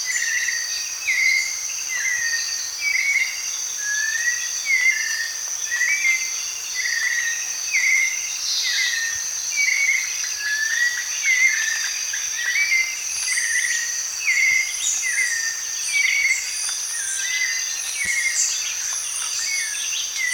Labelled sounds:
White-necked Thrush (Turdus albicollis)
- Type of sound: song